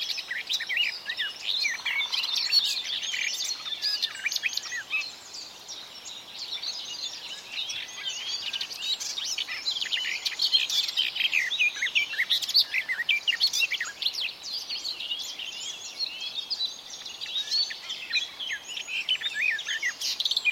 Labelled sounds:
Garden Warbler (Sylvia borin)
- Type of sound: song